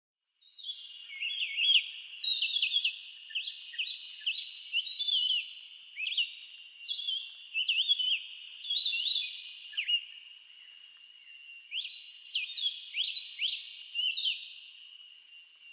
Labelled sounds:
Puff-backed Bulbul (Euptilotus eutilotus)